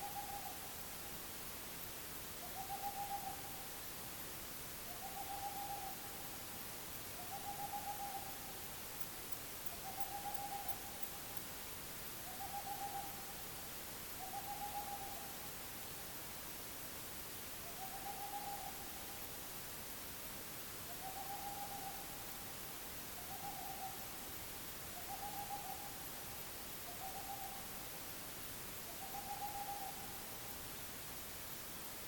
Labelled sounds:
Boreal Owl (Aegolius funereus)
- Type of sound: song